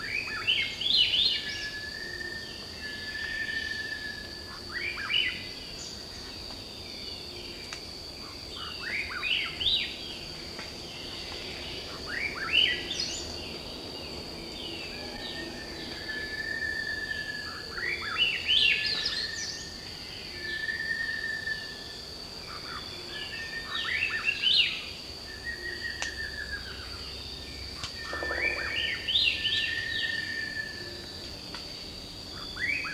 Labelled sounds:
Little Tinamou (Crypturellus soui)
- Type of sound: song